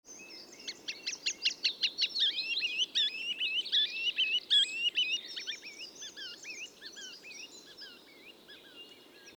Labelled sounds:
Green Sandpiper (Tringa ochropus)
- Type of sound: song
- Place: Tivedens National Park, Västergötland, Sweden
- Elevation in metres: 170
- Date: 2011-04-22 08:02